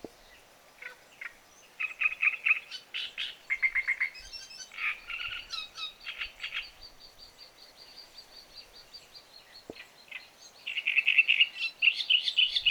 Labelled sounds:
Great Reed Warbler (Acrocephalus arundinaceus)
- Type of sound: song